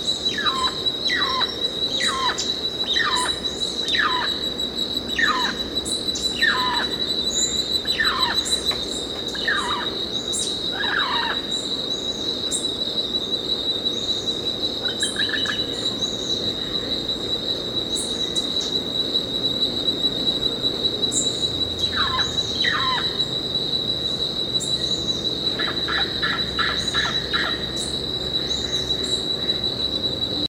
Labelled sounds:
Southern Mealy Amazon (Amazona farinosa)
- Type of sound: call